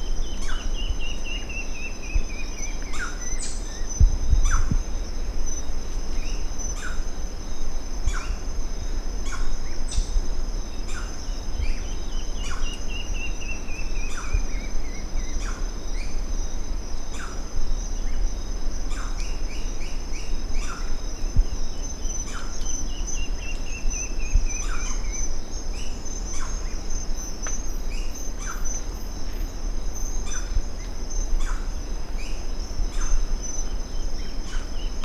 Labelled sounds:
Stresemann's Bristlefront (Merulaxis stresemanni)
- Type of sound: call